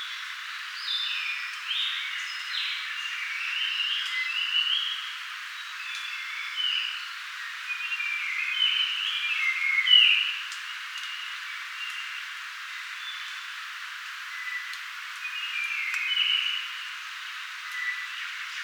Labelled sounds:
Dapple-throat (Arcanator orostruthus)
- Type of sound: song